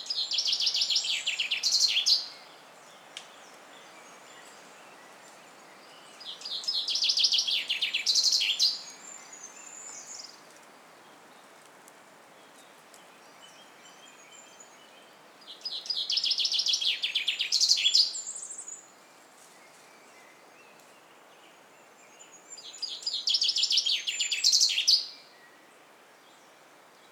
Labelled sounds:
Common Chaffinch (Fringilla coelebs)